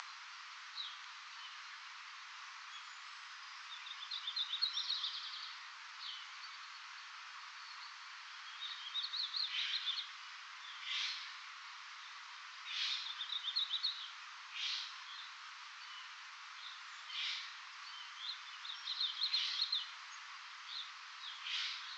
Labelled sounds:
Painted Whitestart (Myioborus pictus)
- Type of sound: song
- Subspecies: pictus
- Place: San Simon, Cochise County, Arizona, United States
- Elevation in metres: 1600
- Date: 2019-08-17 05:51